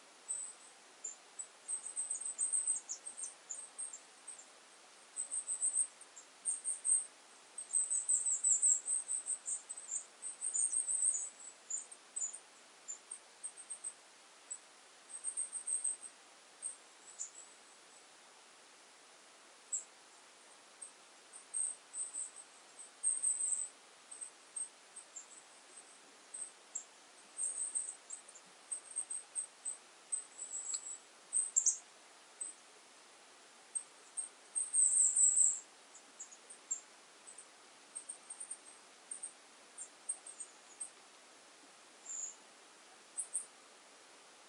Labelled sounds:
Goldcrest (Regulus regulus)
- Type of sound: call